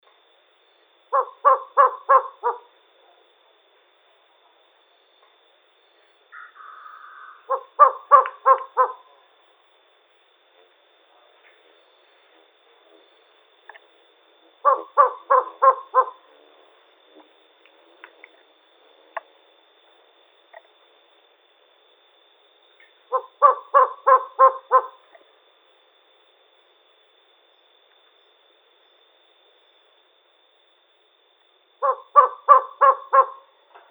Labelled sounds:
Torotoroka Scops Owl (Otus madagascariensis)
- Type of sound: song
- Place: Berenty Private Reserve, Madagascar
- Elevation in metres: 30
- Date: 2012-11-05